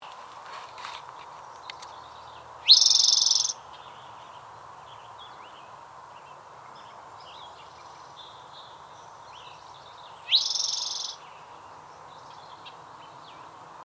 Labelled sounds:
Spotted Towhee (Pipilo maculatus)
- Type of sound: song
- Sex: male
- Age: adult
- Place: Davis Creek Regional Park, Washoe County, Nevada, United States
- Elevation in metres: 1600
- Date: 2020-07-03 08:00
- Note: About 10m away in shrubland adjacent to pine forest